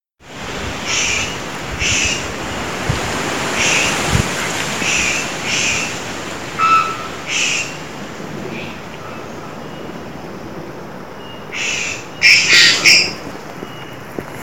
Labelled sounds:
Azure-hooded Jay (Cyanolyca cucullata)
- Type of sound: alarm call, call
- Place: San Ramón, Provincia de Alajuela, Costa Rica
- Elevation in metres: 1000
- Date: 2017-04-08 09:00